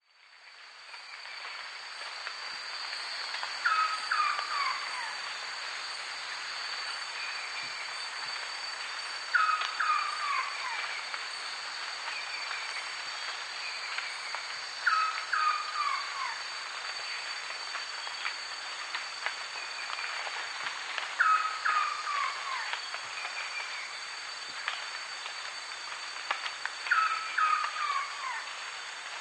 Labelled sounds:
Cinnamon-rumped Trogon (Harpactes orrhophaeus)
- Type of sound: song
- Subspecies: orrhophaeus
- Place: Mersing (near Endau), Johor, Malaysia
- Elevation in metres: 10
- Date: 2018-03-10 09:30